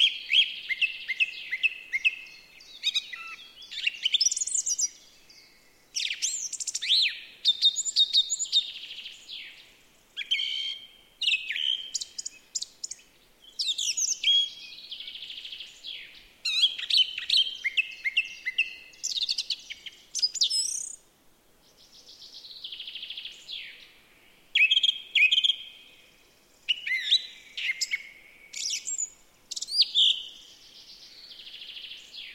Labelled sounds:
Song Thrush (Turdus philomelos)
- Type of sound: song